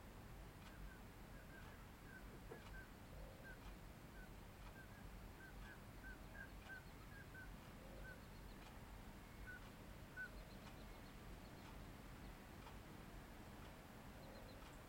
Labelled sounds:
Common Scoter (Melanitta nigra)
- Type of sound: flight call, wing whirring
- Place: North Norfolk District (near Northrepps), Norfolk, England, United Kingdom
- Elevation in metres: 50
- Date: 2018-09-02 04:00